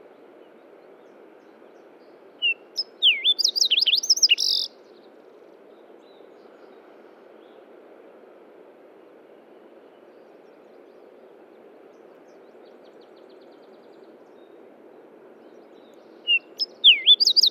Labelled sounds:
Thick-billed Fox Sparrow (Passerella megarhyncha)
- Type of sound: song